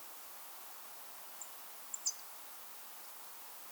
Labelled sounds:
Song Thrush (Turdus philomelos)
- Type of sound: aberrant, nocturnal flight call
- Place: Ida Gerhard, Netherlands
- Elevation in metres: 10
- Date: 2022-10-20 04:33
- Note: a low pitched call too